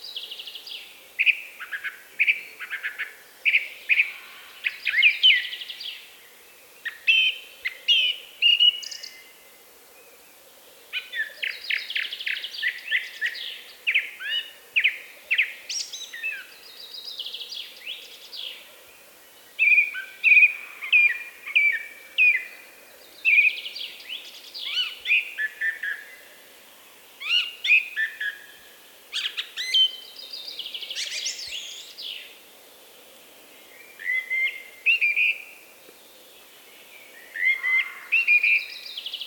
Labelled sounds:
Song Thrush (Turdus philomelos)
- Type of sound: song